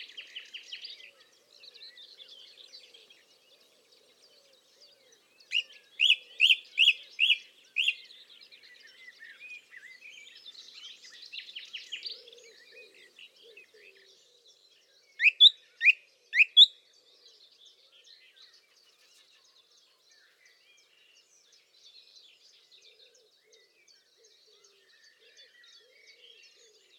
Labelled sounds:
Song Thrush (Turdus philomelos)
- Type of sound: song